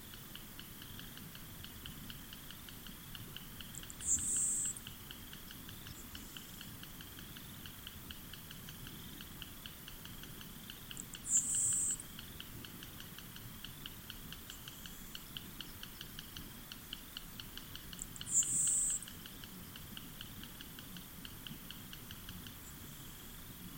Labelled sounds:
Yellow Rail (Coturnicops noveboracensis)
- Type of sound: clicking